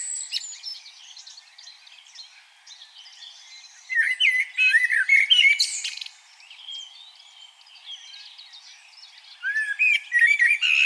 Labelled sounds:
Common Blackbird (Turdus merula)
- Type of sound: song